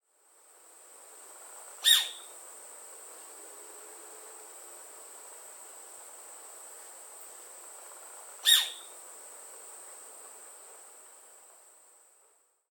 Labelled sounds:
Hooded Pitta (Pitta sordida)
- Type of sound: call
- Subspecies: mulleri
- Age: juvenile
- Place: Tun Fuad Stephens Park, Sabah, Malaysia
- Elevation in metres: 20
- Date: 2023-10-29 12:00